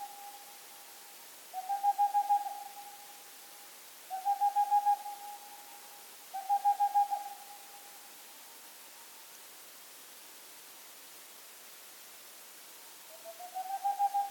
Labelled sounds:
Boreal Owl (Aegolius funereus)
- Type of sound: song